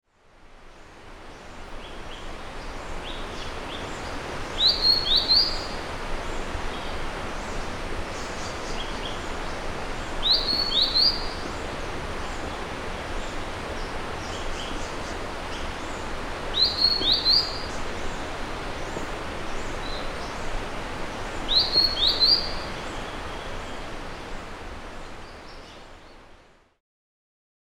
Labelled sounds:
Grey-headed Canary-flycatcher (Culicicapa ceylonensis)
- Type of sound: song
- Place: Gunung Halimun National Park, Java, Indonesia
- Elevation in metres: 850